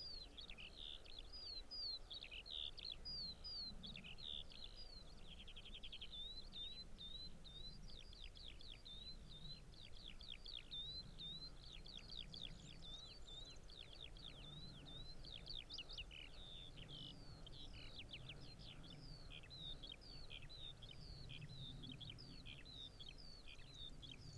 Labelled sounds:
Eurasian Skylark (Alauda arvensis)
- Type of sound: song